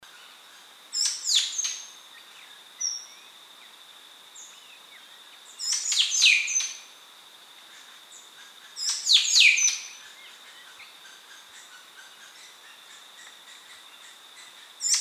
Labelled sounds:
Malia (Malia grata)
- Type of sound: call
- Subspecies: stresemanni
- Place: Wolo, Kolaka Regency, South East Sulawesi, Indonesia
- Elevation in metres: 1950
- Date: 2018-09-18 18:59